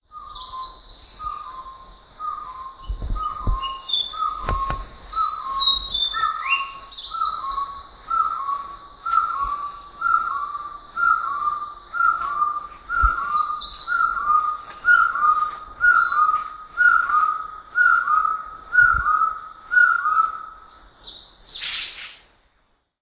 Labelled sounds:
Hainan Partridge (Arborophila ardens)
- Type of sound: song
- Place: Jianfengling, Hainan, China
- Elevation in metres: 1000
- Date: 2014-01-04 07:50